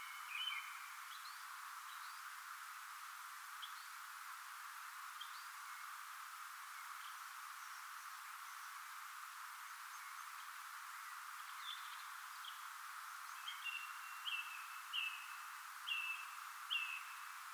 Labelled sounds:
Song Thrush (Turdus philomelos)
- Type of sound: song